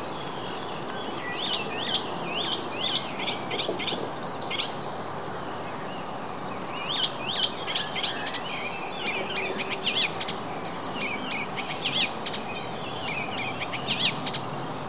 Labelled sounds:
Icterine Warbler (Hippolais icterina)
- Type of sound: song